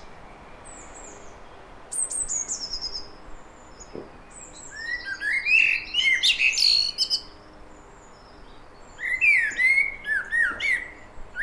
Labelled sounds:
Common Blackbird (Turdus merula)
- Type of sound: song